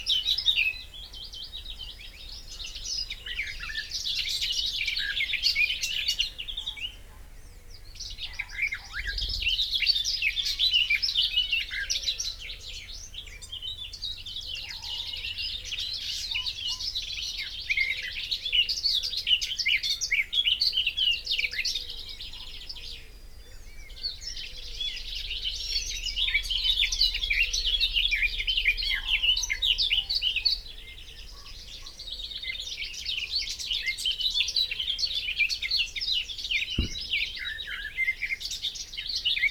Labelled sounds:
Garden Warbler (Sylvia borin)
- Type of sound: song
- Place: Ryedale District (near West Lutton), North Yorkshire, England, United Kingdom
- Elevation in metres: 100
- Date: 2018-05-07 04:53
- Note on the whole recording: Garden warbler song soundscape ... not filtered ... open lavalier mics clipped to branch ... background noise